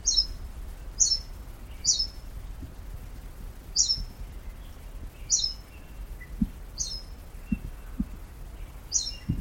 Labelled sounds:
Hume's Leaf Warbler (Phylloscopus humei)
- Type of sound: call
- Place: Hong Kong, China
- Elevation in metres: 200
- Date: 2021-01-30 11:30